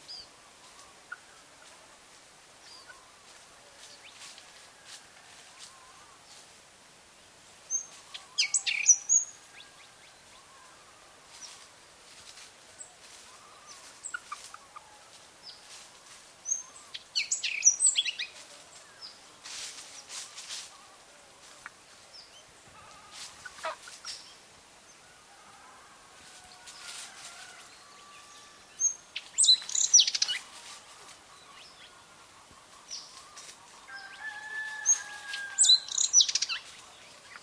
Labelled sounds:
White-bellied Bush Chat (Saxicola gutturalis)
- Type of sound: song